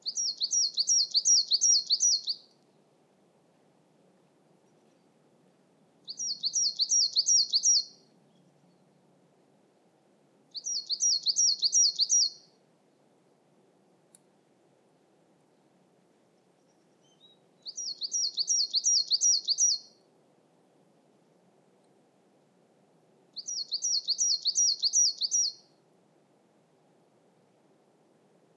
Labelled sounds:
Coal Tit (Periparus ater)
- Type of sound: song